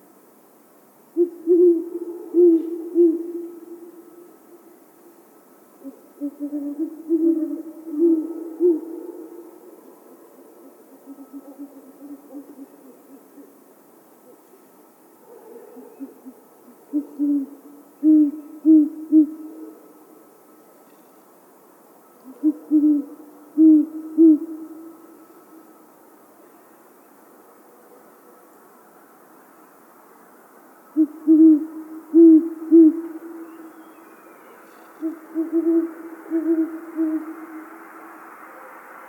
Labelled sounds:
Great Horned Owl (Bubo virginianus)
- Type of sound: call